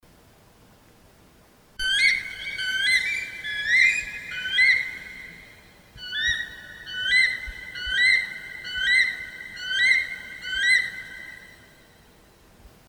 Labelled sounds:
Weka (Gallirallus australis)
- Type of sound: song
- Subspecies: australis
- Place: Bullock Creek Road, Paparoa National Park, Buller District, West Coast, New Zealand
- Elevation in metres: 90
- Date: 2012-11-25 21:30
- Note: First few notes missing